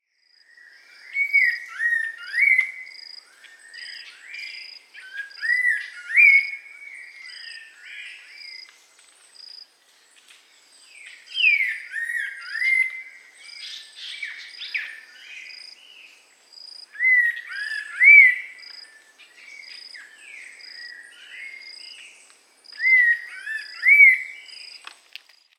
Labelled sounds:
Abbott's Babbler (Malacocincla abbotti)
- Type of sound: song
- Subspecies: abbotti
- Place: Ko Tarutao, Tarutao National Marine Park, Thailand
- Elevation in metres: 20
- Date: 2016-04-17 17:30